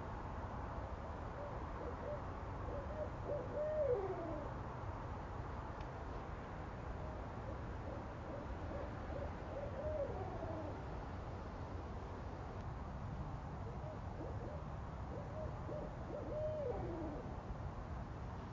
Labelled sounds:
Barred Owl (Strix varia)
- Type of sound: call